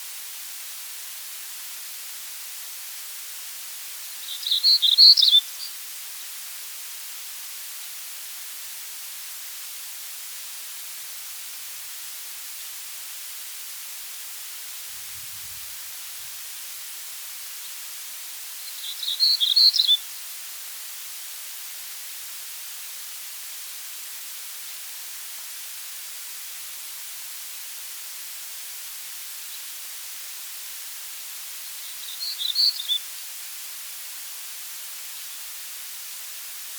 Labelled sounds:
Black-throated Grey Warbler (Setophaga nigrescens)
- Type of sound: song
- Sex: male
- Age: adult
- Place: Westgard Pass, White Mountains, Inyo, California, United States
- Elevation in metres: 2200
- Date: 2021-06-04 10:00